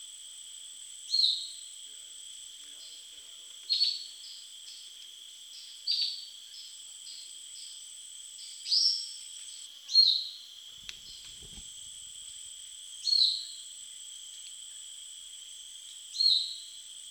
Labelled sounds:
Dot-winged Antwren (Microrhopias quixensis)
- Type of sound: song